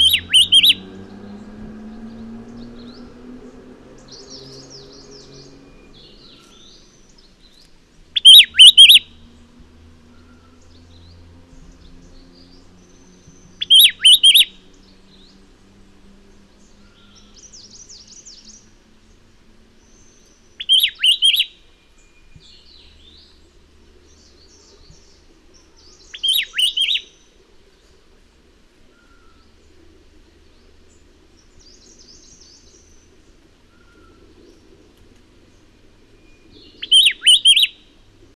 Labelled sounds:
Tawny-breasted Wren-Babbler (Spelaeornis longicaudatus)
- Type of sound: song